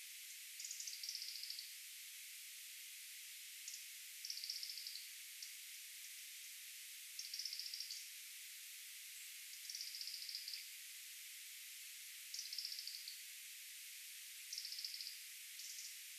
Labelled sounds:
European Robin (Erithacus rubecula)
- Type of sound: call